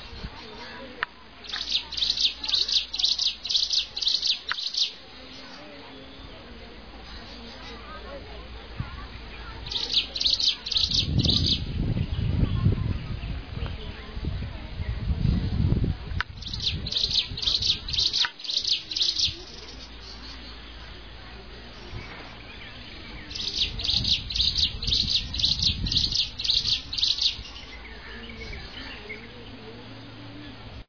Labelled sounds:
Jungle Prinia (Prinia sylvatica)
- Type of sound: song